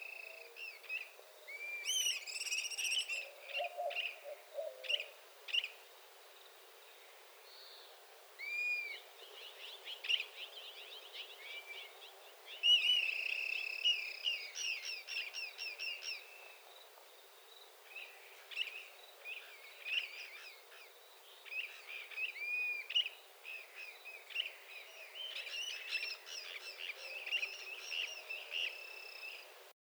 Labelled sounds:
Dusky-capped Flycatcher (Myiarchus tuberculifer)
- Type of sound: call